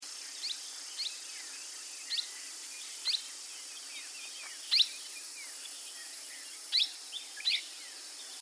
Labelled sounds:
Plum-headed Parakeet (Psittacula cyanocephala)
- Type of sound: flight call
- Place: Pale-Velsao, Goa, India
- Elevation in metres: 10
- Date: 2020-05-04 08:00